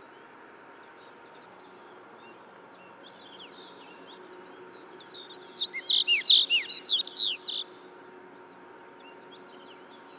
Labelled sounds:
Snow Bunting (Plectrophenax nivalis)
- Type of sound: song